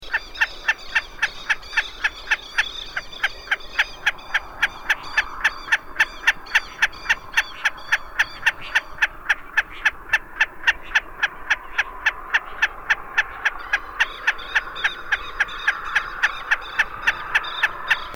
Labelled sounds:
Magellanic Snipe (Gallinago magellanica)
- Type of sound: call
- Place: Estancia San Gregorio, XII Region, Chile
- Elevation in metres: 10
- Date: 2011-10-26 18:00
- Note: natural vocalization; calls from a bird on the ground